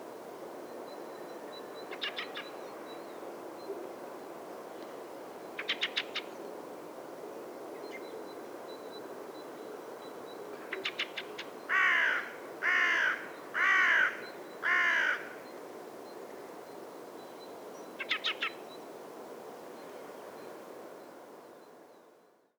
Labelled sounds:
European Green Woodpecker (Picus viridis)
- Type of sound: song